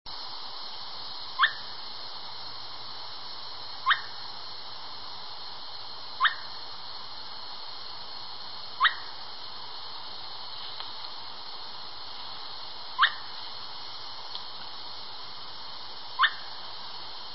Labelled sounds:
Short-tailed Antthrush (Chamaeza campanisona)
- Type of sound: call
- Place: Araucarias National Park, Passos Maia, Santa Catarina, Brazil
- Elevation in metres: 800
- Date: 2006-04-05 19:00
- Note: Perched at middle level of dark forest at the dusk